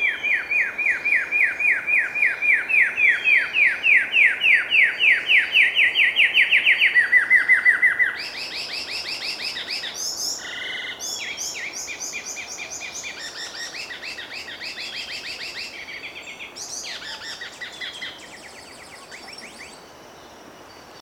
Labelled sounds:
Carmiol's Tanager (Chlorothraupis carmioli)
- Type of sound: song